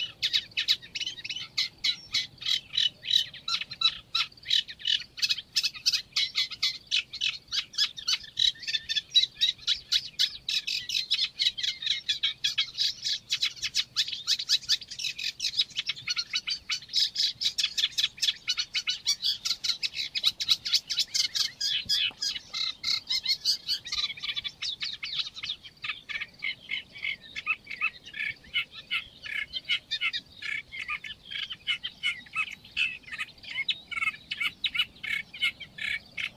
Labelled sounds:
Eurasian Reed Warbler (Acrocephalus scirpaceus)
- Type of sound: song